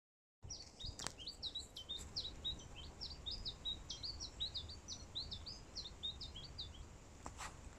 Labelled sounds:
Common Chiffchaff (Phylloscopus collybita)
- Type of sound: song
- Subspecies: tristis
- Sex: male
- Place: Cuxhaven (near Geestland), Niedersachsen, Germany
- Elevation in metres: 3
- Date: 2021-10-19 10:00